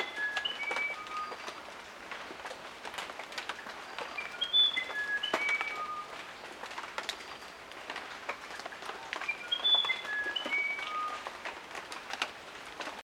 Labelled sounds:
Musician Wren (Cyphorhinus arada)
- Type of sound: song